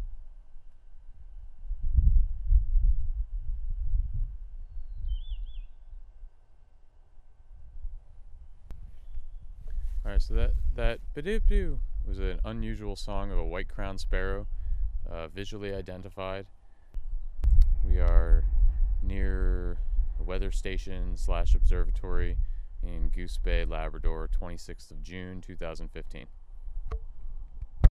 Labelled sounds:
White-crowned Sparrow (Zonotrichia leucophrys)
- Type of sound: song